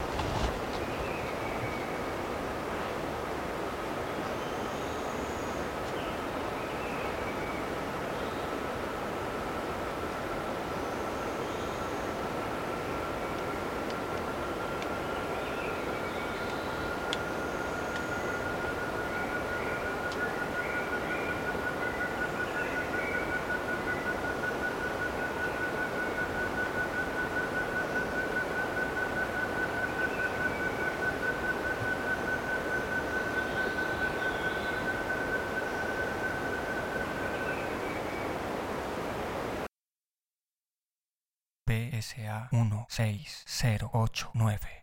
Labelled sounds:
Schwartz's Antthrush (Chamaeza turdina)
- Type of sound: song
- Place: Zona Amortiguación PNN Cueva de los Guacharos, La Argentina, San Agustín, Huila, Colombia
- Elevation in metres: 2120
- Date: 2005-08-14